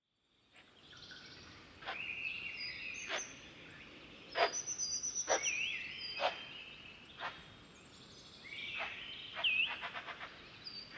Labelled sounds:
Common Cuckoo (Cuculus canorus)
- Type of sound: call, song
- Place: Sierra de Cazorla Comarca (near Cazorla), Jaén, Andalucía, Spain
- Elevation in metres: 1400
- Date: 2018-04-18 08:30